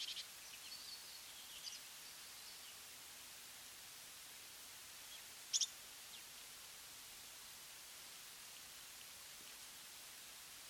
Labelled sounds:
Great Tit (Parus major)
- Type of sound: call